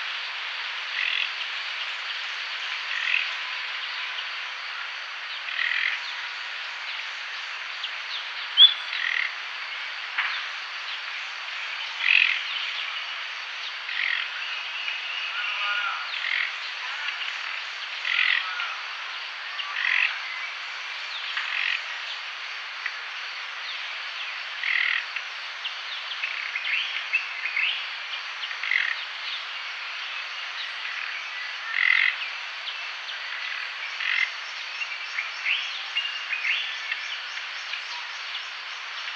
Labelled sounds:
Common Nightingale (Luscinia megarhynchos)
- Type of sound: call